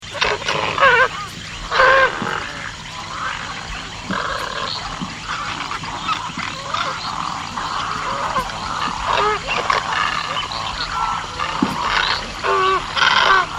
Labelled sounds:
Great Egret (Ardea alba)
- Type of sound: call
- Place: Close to Trinidad, along road to San Javier, Beni, Bolivia
- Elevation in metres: 125
- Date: 1997-02-19 19:00